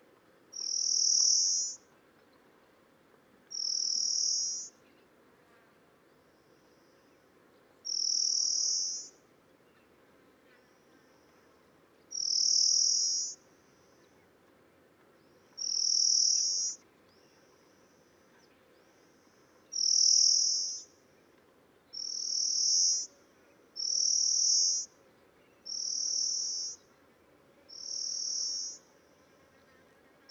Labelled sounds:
Pale Rockfinch (Carpospiza brachydactyla)
- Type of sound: song